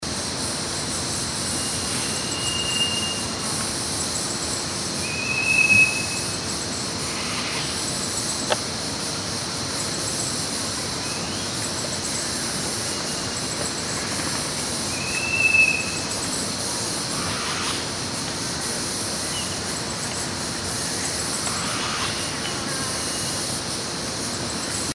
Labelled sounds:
Chestnut-bellied Monarch (Monarcha castaneiventris)
- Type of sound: call, song
- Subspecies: castaneiventris
- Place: Mt Austen, Guadalcanal, Solomon Islands
- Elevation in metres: 360
- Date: 2006-12-12 08:40
- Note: Not seen. Tape ref. A 434-436